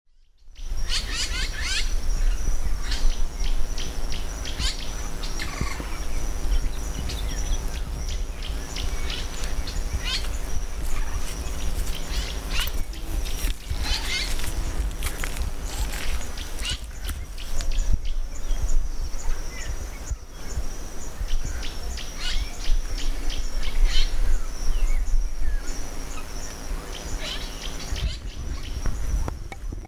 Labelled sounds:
Ashy Starling (Lamprotornis unicolor)
- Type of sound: call
- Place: Itigi area, Tanzania
- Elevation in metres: 1300
- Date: 2011-01-23 17:40